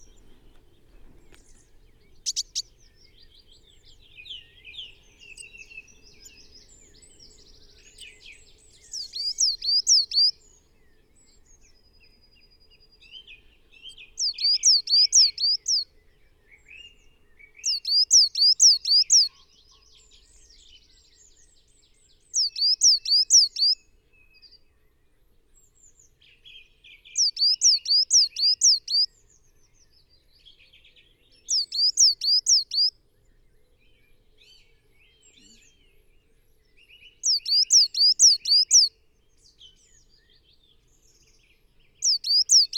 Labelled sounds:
Coal Tit (Periparus ater)
- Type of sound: call
- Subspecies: britannicus
- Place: Ryedale District, (near West Lutton), North Yorkshire, England, United Kingdom
- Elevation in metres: 90
- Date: 2019-04-23 05:30
- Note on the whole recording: Coal tit call ... not filtered ... parabolic ... background noise ... recorded close to nest site